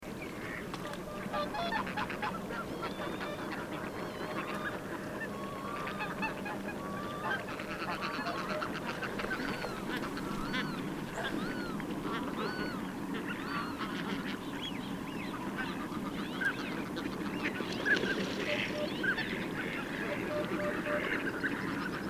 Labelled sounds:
Whooper Swan (Cygnus cygnus)
- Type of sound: call
- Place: Modlin - Estuary of Narew and Wkra Rivers, Poland
- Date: 2011-03-12 11:00
- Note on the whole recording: calls before taking off